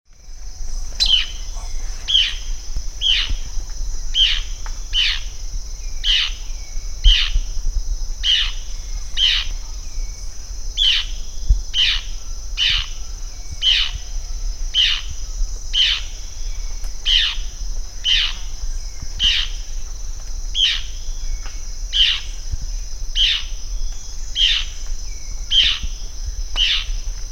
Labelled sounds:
Black-faced Antbird (Myrmoborus myotherinus)
- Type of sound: call
- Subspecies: myotherinus
- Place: Pantiacolla Lodge, Manu, Madre de Dios, Peru
- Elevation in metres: 450
- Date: 2009-06-02 16:40